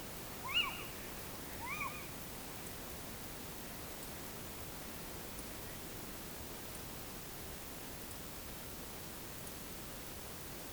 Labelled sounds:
Little Owl (Athene noctua)